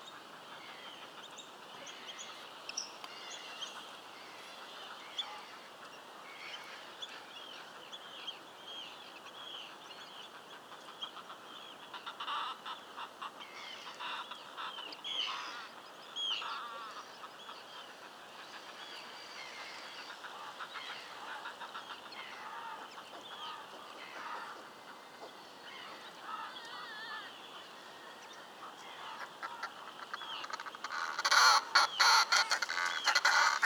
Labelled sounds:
Northern Fulmar (Fulmarus glacialis)
- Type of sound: call